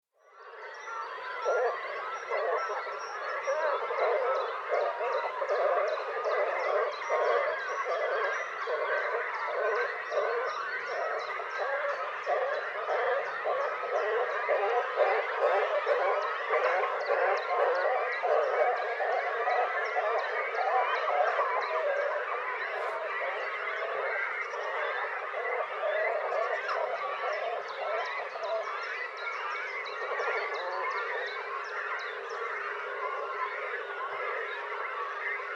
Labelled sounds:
Great Cormorant (Phalacrocorax carbo)
- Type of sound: call
- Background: Tjiftjaf)
- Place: Woumen, West-Vlaanderen, Belgium
- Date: 2007-04-29 10:20